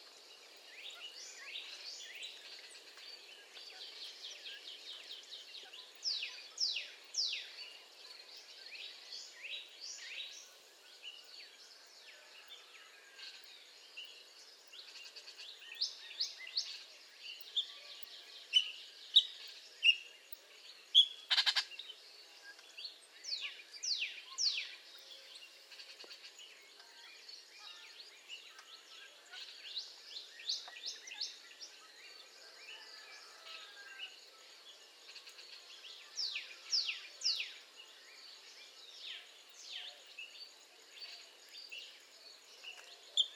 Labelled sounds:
Streak-backed Oriole (Icterus pustulatus)